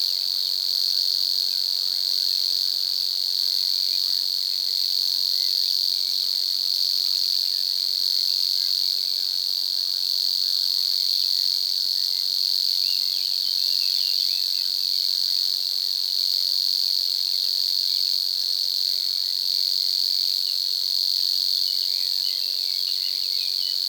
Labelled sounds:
Savi's Warbler (Locustella luscinioides)